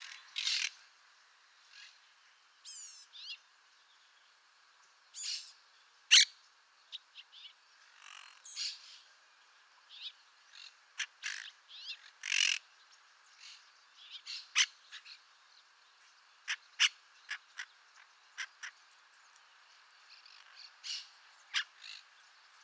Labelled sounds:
Monk Parakeet (Myiopsitta monachus)
- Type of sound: call
- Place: Iztapalapa (near Ciudad de México), Ciudad de México, Mexico
- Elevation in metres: 2200
- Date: 2021-10-25 09:30